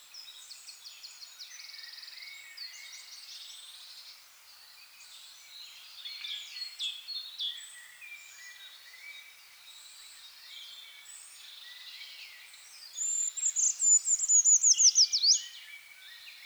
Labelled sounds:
Eurasian Treecreeper (Certhia familiaris)
- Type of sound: song